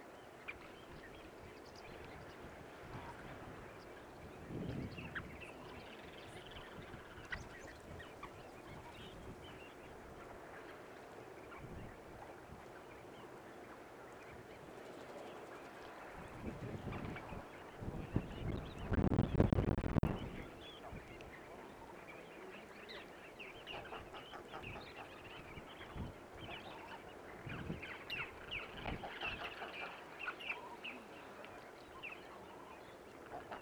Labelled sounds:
Dunlin (Calidris alpina)